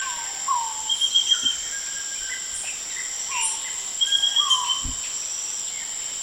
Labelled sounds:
Piratic Flycatcher (Legatus leucophaius)
- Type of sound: call
- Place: 'piste Armontabo', piste de Saut Maripa, Saint-Georges, French Guiana
- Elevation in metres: 90
- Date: 2019-01-26 14:00